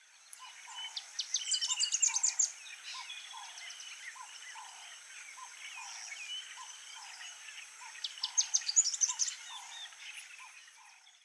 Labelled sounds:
Red-chested Sunbird (Cinnyris erythrocercus)
- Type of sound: song
- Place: Réserve de la Rusizi, Burundi
- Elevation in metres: 800
- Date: 2020-02-02 09:30
- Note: Not seen singing but several Red-chested Sunbirds were seen at this site